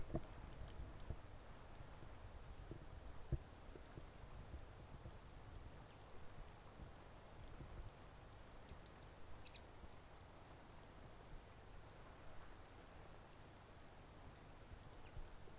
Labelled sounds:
Goldcrest (Regulus regulus)
- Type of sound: call, song
- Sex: male
- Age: adult
- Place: Camas Pliasgaig, Isle of Rum, Scotland, United Kingdom
- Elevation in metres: 30
- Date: 2021-04-11 11:30